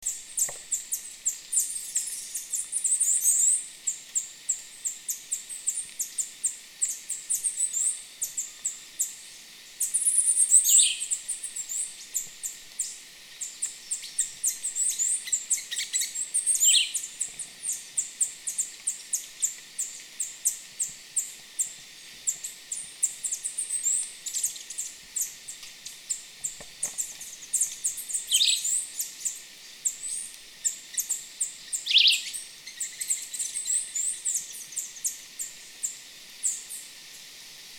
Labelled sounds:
Brown Tanager (Orchesticus abeillei)
- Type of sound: call, song
- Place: São Miguel Arcanjo, São Paulo, Brazil
- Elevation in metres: 800
- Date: 2016-10-04 07:00
- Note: FCF2020 - Fonoteca Casa da Floresta